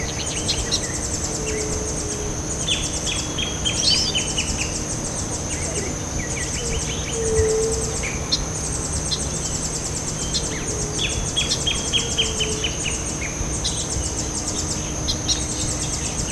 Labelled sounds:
Hooded Siskin (Spinus magellanicus)